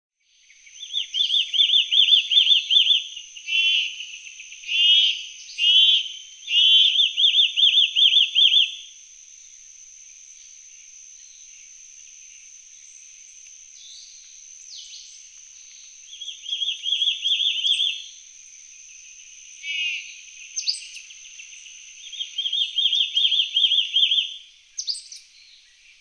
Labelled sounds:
Lemon-chested Greenlet (Hylophilus thoracicus)
- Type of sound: song
- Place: Rio Grande area, Bolivar, Venezuela
- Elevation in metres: 100
- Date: 2003-08-06 07:00
- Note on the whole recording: ID certainty 100%. (Archiv. tape 176 side B track 18 seq. B)